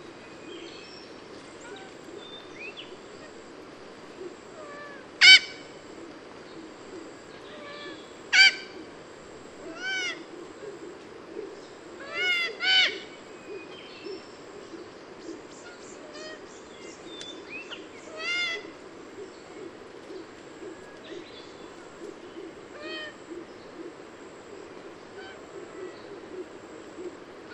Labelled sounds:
Crimson Shining Parrot (Prosopeia splendens)
- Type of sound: call